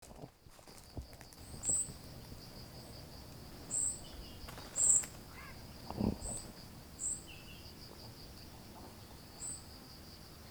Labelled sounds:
Grey-backed Thrush (Turdus hortulorum)
- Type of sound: call
- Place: “ Near Cixi” Hangzhou Bay Wetlands Centre, China
- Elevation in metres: 5
- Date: 2010-10-12 08:15